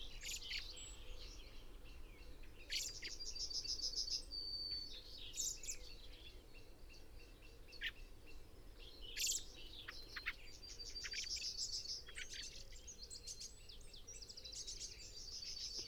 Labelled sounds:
Common Blackbird (Turdus merula)
- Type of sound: begging call, call
- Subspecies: merula
- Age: juvenile
- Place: Ryedale District (near Helperthorpe), North Yorkshire, England, United Kingdom
- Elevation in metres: 80
- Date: 2022-05-31 06:44